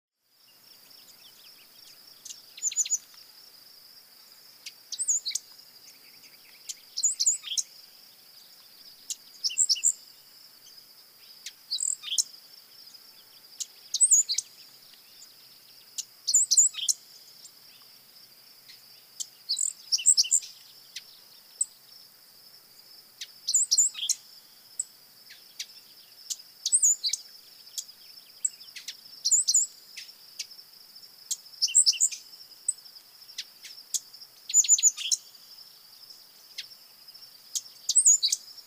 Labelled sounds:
Five-striped Sparrow (Amphispizopsis quinquestriata)
- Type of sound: call, song
- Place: Box Canyon, Pima County, Arizona, United States
- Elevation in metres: 1500
- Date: 2019-07-23 18:31
- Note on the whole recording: male and female, the female joined and did much of the calling